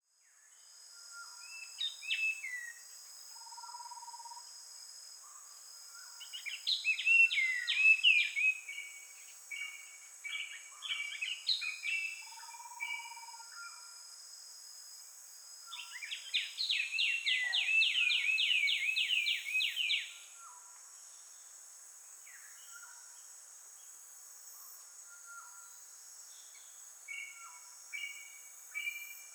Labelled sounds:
Sooty-capped Babbler (Malacopteron affine)
- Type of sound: duet, song
- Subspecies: affine
- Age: adult
- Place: Mersing (near Kahang), Johor, Malaysia
- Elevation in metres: 260
- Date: 2022-07-31 09:30